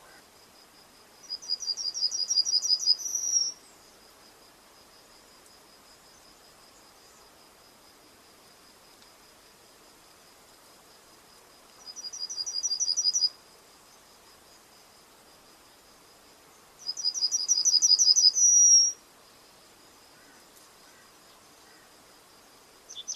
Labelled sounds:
Yellowhammer (Emberiza citrinella)
- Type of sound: song